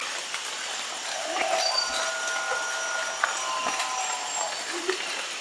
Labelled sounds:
Capuchinbird (Perissocephalus tricolor)
- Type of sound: song
- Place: Regina, Rivière de la Manaré, French Guiana
- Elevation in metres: 50
- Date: 2019-04-19 09:30